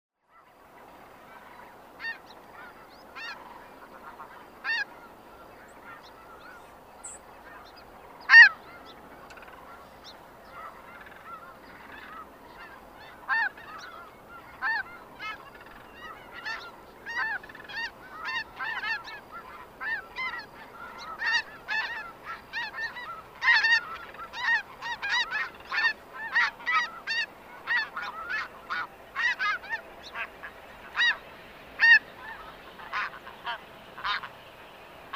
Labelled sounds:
Snow Goose (Anser caerulescens)
- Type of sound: call, flight call
- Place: Vendel Road, Salton Sea NWR, Brawley, Imperial County, California, United States
- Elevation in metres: -70
- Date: 2018-01-30 10:06
- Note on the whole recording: many flying by